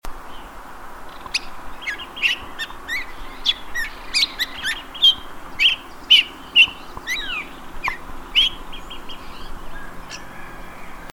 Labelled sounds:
Black-headed Grosbeak (Pheucticus melanocephalus)
- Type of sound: juv male; good quality Recorded on a Marantz PMD661 recorder using a Sennheiser ME66 microphone. playback-used:no